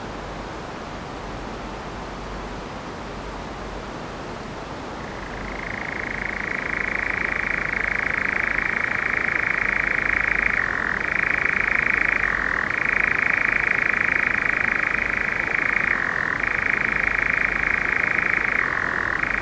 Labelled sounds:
European Nightjar (Caprimulgus europaeus)
- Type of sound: song